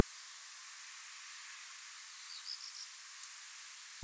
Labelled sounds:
Black Redstart (Phoenicurus ochruros)
- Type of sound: flight call, song
- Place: Maarn, Utrechtse Heuvelrug, Utrecht, Netherlands
- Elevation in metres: 10
- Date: 2019-03-29 01:30